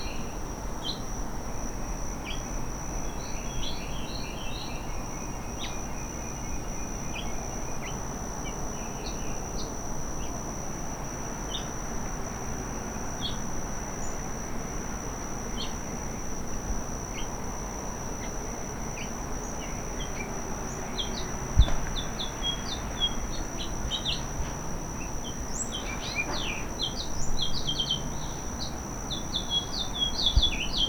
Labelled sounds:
House Finch (Haemorhous mexicanus)
- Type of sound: song
- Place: La Porte, Texas, United States
- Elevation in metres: 4
- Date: 2010-05-28
- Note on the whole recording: begins with calls (from fledgling?) followed by ramping up to a song